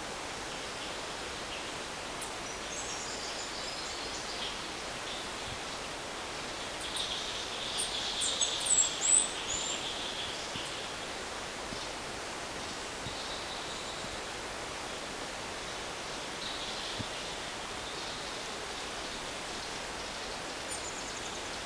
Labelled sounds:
Madagascar Yellowbrow (Crossleyia xanthophrys)
- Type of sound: song
- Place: Ranomafana National Park, Madagascar
- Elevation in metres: 950
- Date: 1993-10-25
- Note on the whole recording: Previously published on AVoCet as AV10346. Certainty: 100%. ID determined by: seen well singing. GPS: Google Earth. may include calls